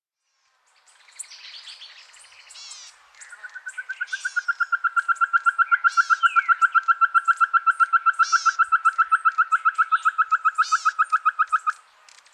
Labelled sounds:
Pacific Pygmy Owl (Glaucidium peruanum)
- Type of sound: song
- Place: Bosque Pomac, Lambayeque, Peru
- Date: 2007-12-24 11:15
- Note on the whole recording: ID certainty 100%. (Archiv. tape 521 side A track 47 seq. A)